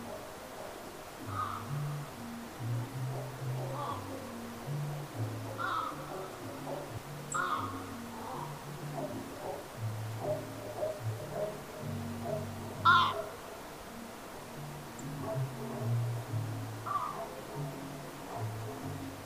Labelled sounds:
Eurasian Bittern (Botaurus stellaris)
- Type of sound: nocturnal flight call
- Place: Sauve, Gard, Occitanie, France
- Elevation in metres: 120
- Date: 2021-10-10 01:18
- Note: In the background : saturday night fiesta at the village